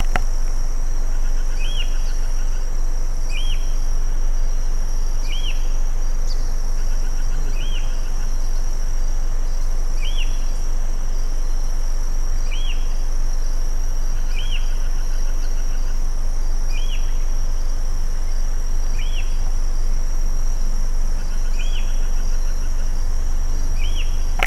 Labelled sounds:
Black-billed Thrush (Turdus ignobilis)
- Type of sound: alarm call
- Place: Reserva Maycu, Nangaritza, Provincia de Zamora Chinchipe, Ecuador
- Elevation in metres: 1000
- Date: 2017-04-11 10:00